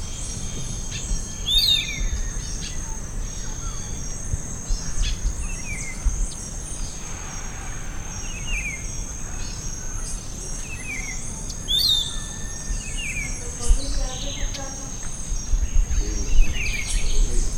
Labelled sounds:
Piratic Flycatcher (Legatus leucophaius)
- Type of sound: call